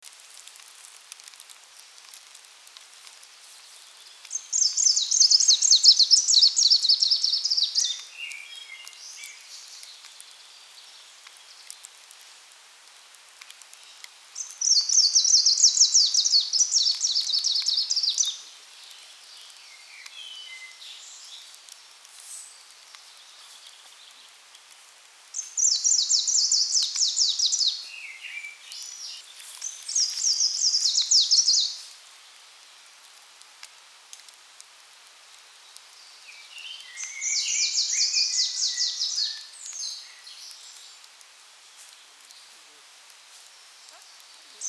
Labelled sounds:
Greenish Warbler (Phylloscopus trochiloides)
- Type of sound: song
- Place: Jastarnia, pucki, pomorskie, Poland
- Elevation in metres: 0
- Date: 2018-06-02 15:08